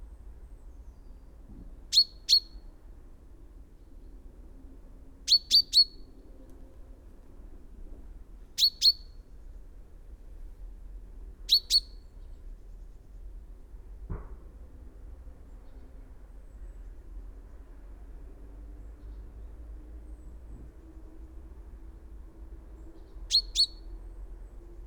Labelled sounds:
Common Chaffinch (Fringilla coelebs)